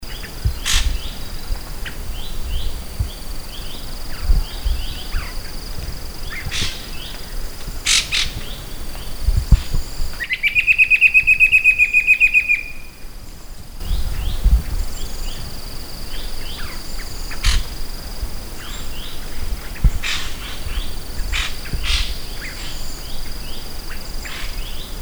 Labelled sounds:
Large Woodshrike (Tephrodornis virgatus)
- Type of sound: call
- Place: Samdrup Jongkhar, Samdrup Jongkhar, Bhutan
- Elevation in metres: 190
- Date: 2020-02-24 08:00
- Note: Seen in flocks of up to 30 birds